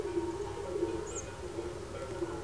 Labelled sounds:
Hawfinch (Coccothraustes coccothraustes)
- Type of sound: nocturnal flight call
- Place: Lasseubetat, Pyrénées-Atlantiques, Nouvelle-Aquitaine, France
- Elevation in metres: 300
- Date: 2021-10-10 01:00